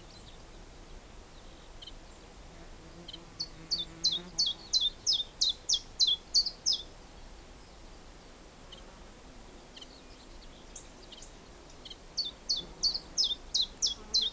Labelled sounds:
Common Chiffchaff (Phylloscopus collybita)
- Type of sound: song